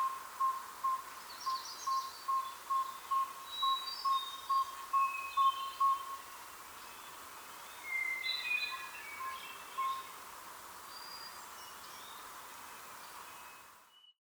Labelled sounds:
Northern Saw-whet Owl (Aegolius acadicus)
- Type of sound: song